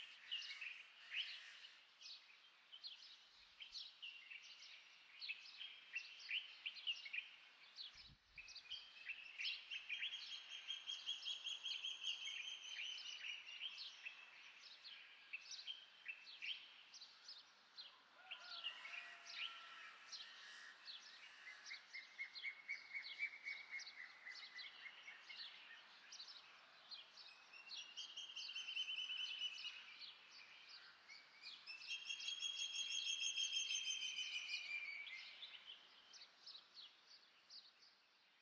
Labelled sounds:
Senegal Thick-knee (Burhinus senegalensis)
- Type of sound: song